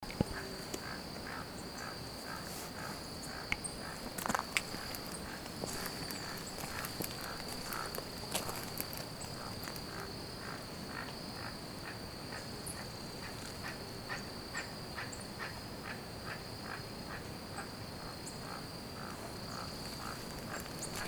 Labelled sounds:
Crimson-rumped Toucanet (Aulacorhynchus haematopygus)
- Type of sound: call
- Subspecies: haematopygus
- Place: Gachalá, Cundinamarca, Colombia
- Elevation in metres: 2100
- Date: 2018-05-05 15:51